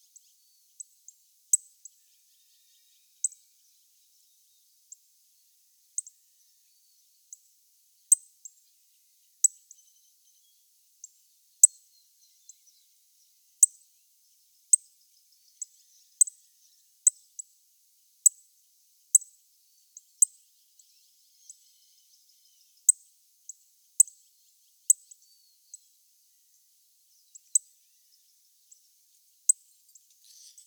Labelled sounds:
Northern Cardinal (Cardinalis cardinalis)
- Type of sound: call
- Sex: male, uncertain
- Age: adult
- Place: Topolobampo, Ahome, Sinaloa, Mexico
- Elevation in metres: 0
- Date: 2020-06-05 07:00